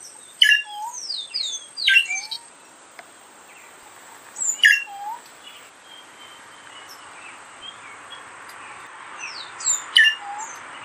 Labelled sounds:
Solitary Cacique (Cacicus solitarius)
- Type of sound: call, song
- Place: Parque Estadual do Esphinillo Barra do Quaraí, Brazil
- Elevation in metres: 70
- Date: 2021-11-02 16:38